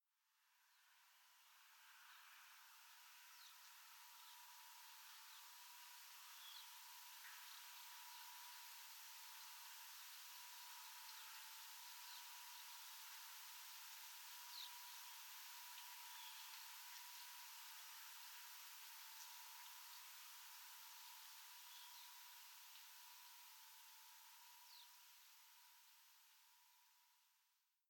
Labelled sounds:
Common House Martin (Delichon urbicum)
- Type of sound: nocturnal flight call
- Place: Cassen, Landes, Nouvelle-Aquitaine, France
- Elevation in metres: 50
- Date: 2020-08-05 02:50
- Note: high pass filter (1200 Hz, 12 db), fade in fade out, amplification +15 db Big surprise in NFC, at 02h50 with clear full moon night. Two types of calls : classic "prrr prrr" and some "tchierrr" alarm call